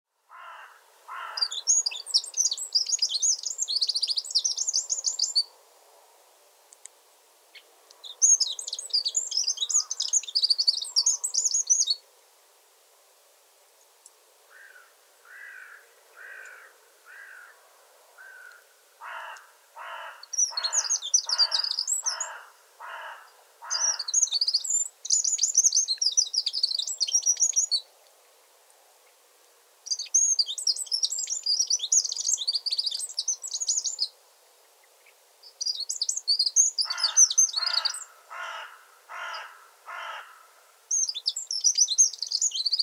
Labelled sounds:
Eurasian Wren (Troglodytes troglodytes)
- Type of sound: call, song
- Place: Lümanda vald, Saaremaa, Estonia
- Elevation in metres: 0
- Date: 2017-10-19 09:32
- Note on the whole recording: Strange song. Close but not loud. Recorded from webcam Beaver (Kobras), Lümanda vald, Saaremaa, Estonia